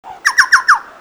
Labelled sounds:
Chucao Tapaculo (Scelorchilus rubecula)
- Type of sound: song
- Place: PN Conguillio-Laguna Captren, IX Region, Chile
- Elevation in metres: 1300
- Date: 2014-01-30 12:00